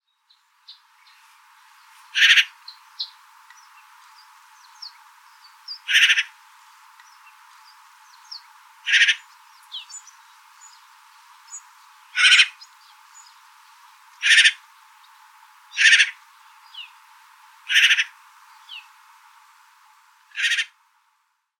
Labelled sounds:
Great Spotted Cuckoo (Clamator glandarius)
- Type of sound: begging call
- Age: juvenile
- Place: City of Matlosana (near Klerksdorp), Southern DC, North West, South Africa
- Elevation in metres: 1300
- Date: 2021-03-09 12:30
- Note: Juvenile begging from Common Myna foster parents